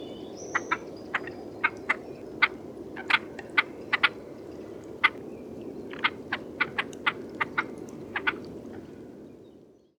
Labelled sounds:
Great Crested Grebe (Podiceps cristatus)
- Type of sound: duet
- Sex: female, male
- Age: adult
- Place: Le Val-Larrey, Côte-d'Or, Bourgogne-Franche-Comté, France
- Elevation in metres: 300
- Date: 2022-02-28 09:50